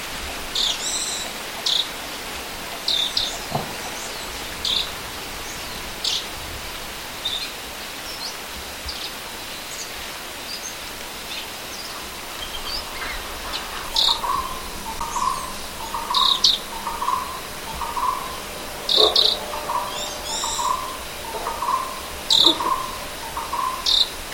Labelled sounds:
Little Pied Flycatcher (Ficedula westermanni)
- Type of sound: call
- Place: Fraser's Hill, Pahang, Malaysia
- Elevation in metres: 1200
- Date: 2014-07-25 16:00